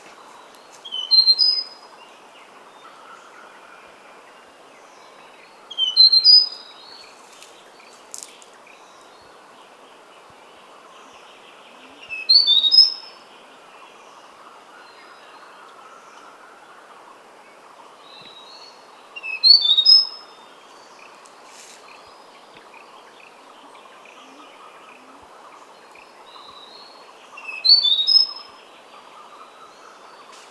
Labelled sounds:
Yellow-bellied Warbler (Abroscopus superciliaris)
- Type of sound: song
- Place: below Sessni camp, EagleNest, India
- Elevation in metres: 1000
- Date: 2017-03-05 07:00
- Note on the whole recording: In bamboo patches along road between Sessni and Khellong at 900m